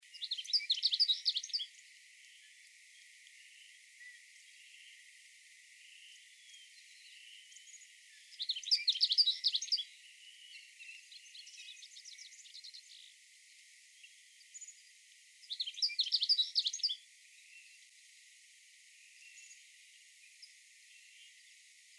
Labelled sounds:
Bell's Sparrow (Artemisiospiza belli)
- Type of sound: call, song
- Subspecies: belli
- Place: Lake Hodges, San Diego, California, United States
- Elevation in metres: 100
- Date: 1995-04-09
- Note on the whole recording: 2nd recording of this individual